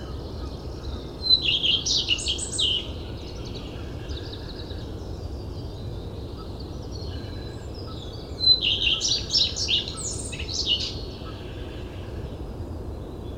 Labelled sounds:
Common Redstart (Phoenicurus phoenicurus)
- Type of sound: song